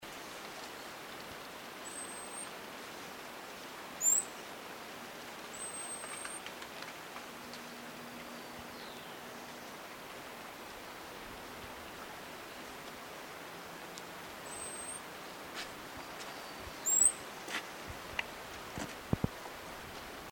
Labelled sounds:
Orange-breasted Fruiteater (Pipreola jucunda)
- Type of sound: call
- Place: Paz de las Aves, Pichincha, Ecuador
- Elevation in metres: 1950
- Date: 2008-11-20 11:10
- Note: Calls from a pair: male gives the short, loud, strongly upslurred notes, female gives the lighter, more drawn-out notes. Photo: